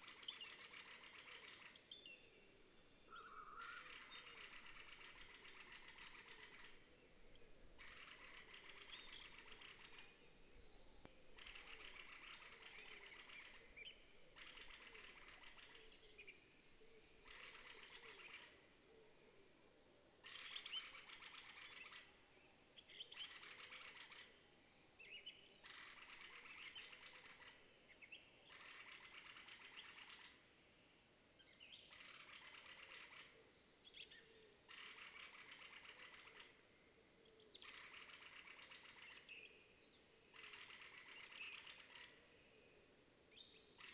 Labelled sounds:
Mistle Thrush (Turdus viscivorus)
- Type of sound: alarm call